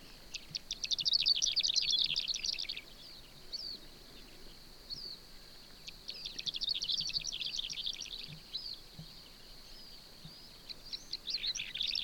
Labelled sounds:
Mediterranean Short-toed Lark (Alaudala rufescens)